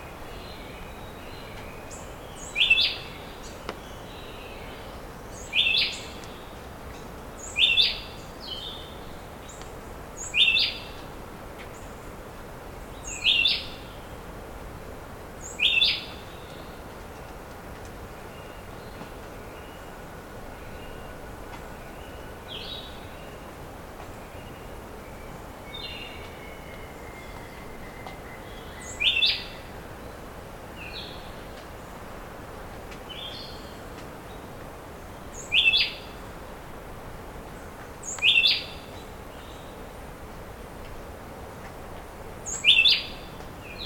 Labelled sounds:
Grey-breasted Wood Wren (Henicorhina leucophrys)